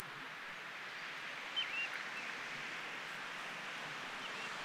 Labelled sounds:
Piping Plover (Charadrius melodus)
- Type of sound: Call
- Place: Plymouth Beach, Plymouth, Plymouth County, Massachusetts, United States
- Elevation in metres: 0
- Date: 2010-07-21